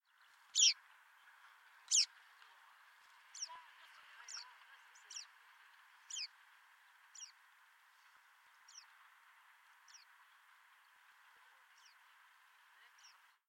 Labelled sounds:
Blyth's Pipit (Anthus godlewskii)
- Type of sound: flight call
- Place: Lower Saxony (near Cuxhaven), Niedersachsen, Germany
- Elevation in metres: 0
- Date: 2017-02-04 11:30